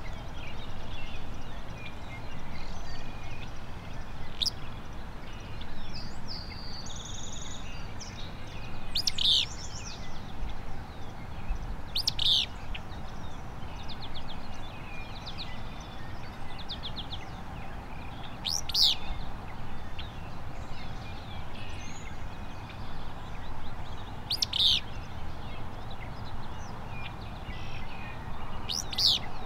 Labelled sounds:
Willow Flycatcher (Empidonax traillii)
- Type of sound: song